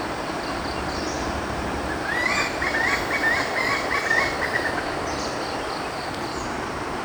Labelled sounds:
Malabar Grey Hornbill (Ocyceros griseus)
- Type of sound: song
- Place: Ernakulam (near Ayyampuzha), Kerala, India
- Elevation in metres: 60
- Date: 2023-11-14 07:30